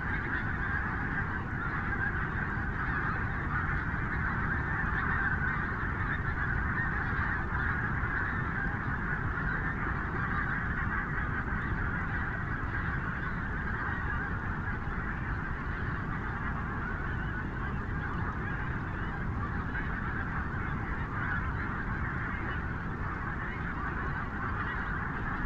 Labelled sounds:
Pink-footed Goose (Anser brachyrhynchus)